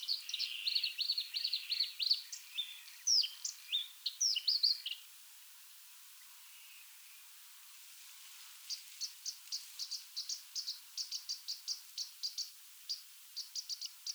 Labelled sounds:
Bluethroat (Luscinia svecica)
- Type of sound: song